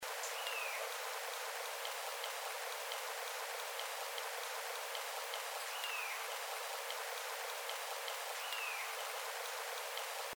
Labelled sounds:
Ocellated Tapaculo (Acropternis orthonyx)
- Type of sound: call
- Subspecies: orthonyx
- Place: Cerro Gabinete, Colombia
- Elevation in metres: 2500
- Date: 2021-03-21 09:00